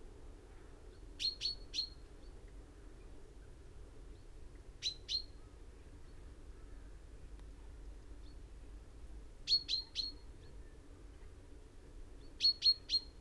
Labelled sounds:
Common Chaffinch (Fringilla coelebs)